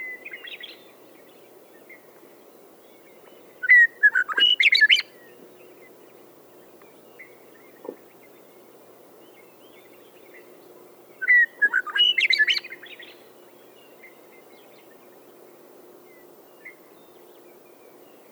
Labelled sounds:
Western Meadowlark (Sturnella neglecta)